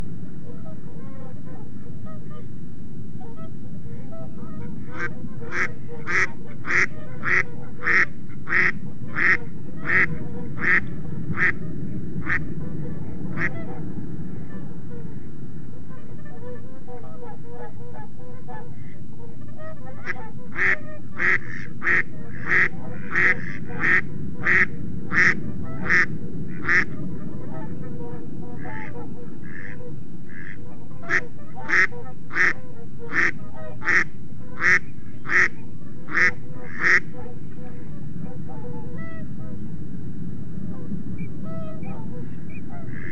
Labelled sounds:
Mallard (Anas platyrhynchos)
- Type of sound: call
- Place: Tacumshane, Wexford, County Wexford, Ireland
- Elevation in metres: 0
- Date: 2022-02-28 05:00